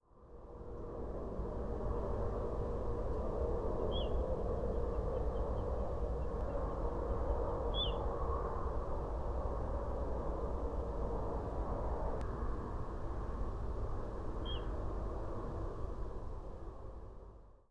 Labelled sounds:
Little Ringed Plover (Charadrius dubius)
- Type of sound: nocturnal flight call
- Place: Norwich, Norfolk, England, United Kingdom
- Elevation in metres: 10
- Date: 2021-03-30 22:30